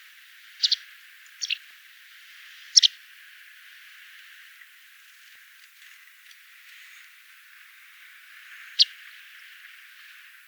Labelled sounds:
White Wagtail (Motacilla alba)
- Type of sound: flight call
- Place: Trappola near Principina a Mare, Grosseto, Tuscany, Italy
- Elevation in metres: 0
- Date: 2016-01-24 14:30